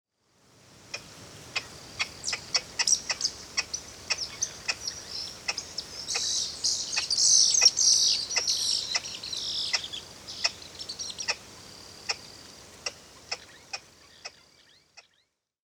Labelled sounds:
Pied Kingfisher (Ceryle rudis)
- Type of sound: call
- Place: Manyeleti Game Reserve, South Africa
- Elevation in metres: 360
- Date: 2023-09-01 07:30